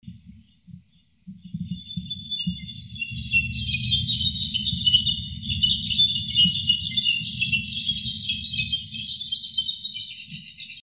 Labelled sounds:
Brown-backed Solitaire (Myadestes occidentalis)
- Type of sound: song
- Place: La Estanzuela, Parque Nacional Cumbres de Monterrey, Nuevo León, Mexico
- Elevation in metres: 700
- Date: 2007-07-14 14:30